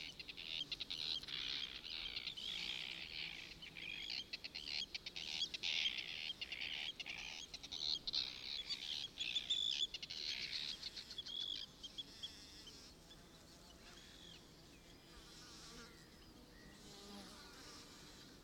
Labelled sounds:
Arctic Tern (Sterna paradisaea)